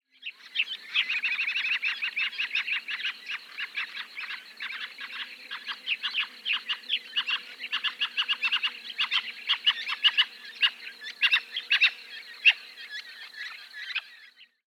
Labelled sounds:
Eastern Bluebonnet (Northiella haematogaster)
- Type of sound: flight call
- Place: White Cliffs, Central Darling Shire Council, New South Wales, Australia
- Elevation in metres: 160
- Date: 2020-08-24 17:00